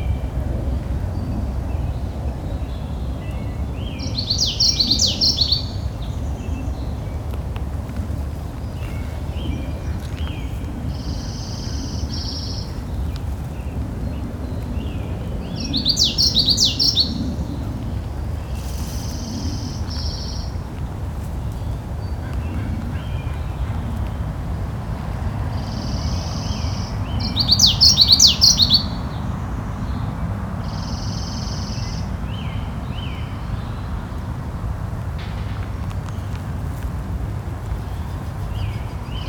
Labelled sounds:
Common Yellowthroat (Geothlypis trichas)
- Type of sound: song